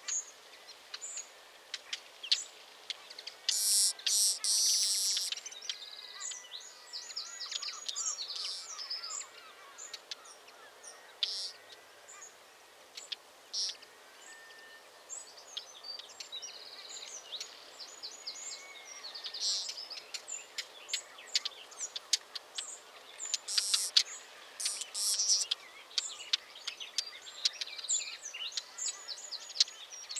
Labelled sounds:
Northern Wheatear (Oenanthe oenanthe)